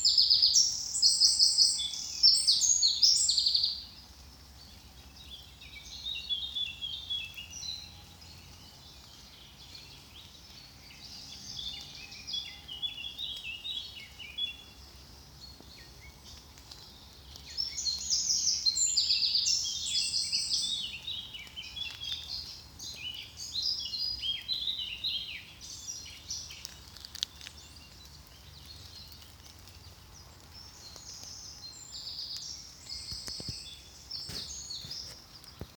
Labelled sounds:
Eurasian Blackcap (Sylvia atricapilla)